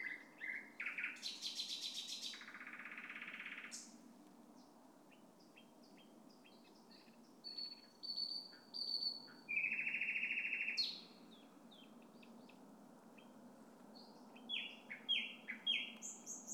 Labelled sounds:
Common Nightingale (Luscinia megarhynchos)
- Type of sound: song